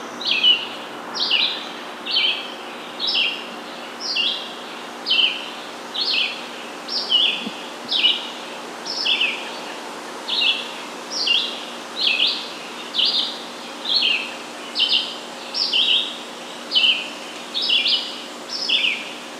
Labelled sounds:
Red-eyed Vireo (Vireo olivaceus)
- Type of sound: song
- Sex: male
- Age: adult
- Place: West Mount Vernon, Kennebec County, Maine, United States
- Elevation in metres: 110
- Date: 2020-07-24 09:32
- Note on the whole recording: Recorded in a rural yard as the bird was moving among deciduous trees. Equipment: Sony PCM-M10 and a Sennheiser ME67. Edits: trimmed and normalized to -3 dB